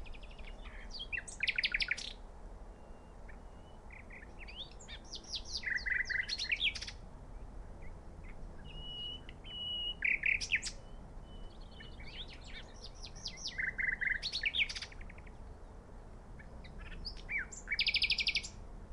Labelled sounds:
Common Nightingale (Luscinia megarhynchos)
- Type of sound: song